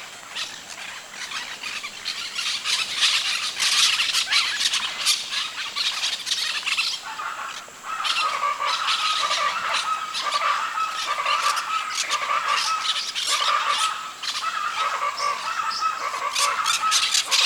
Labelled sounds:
Brown-throated Parakeet (Eupsittula pertinax)
- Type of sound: song